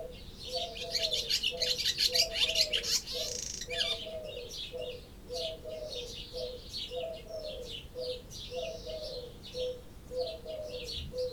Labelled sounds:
Barn Swallow (Hirundo rustica)
- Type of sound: call